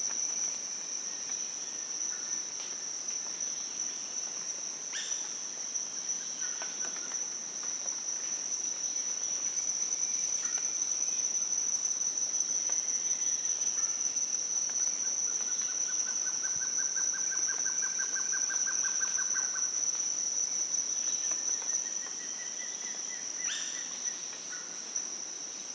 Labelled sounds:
Guianan Red Cotinga (Phoenicircus carnifex)